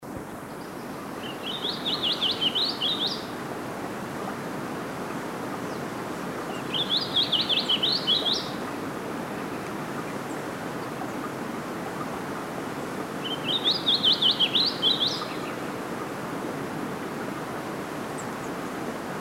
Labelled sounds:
Brown-capped Vireo (Vireo leucophrys)
- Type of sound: song
- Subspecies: leucophrys
- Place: Zamora-Chinchipe: Reserva Tapichalaca, near Q. Cristopher Parson, Ecuador
- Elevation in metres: 2090
- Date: 2004-11-08 13:10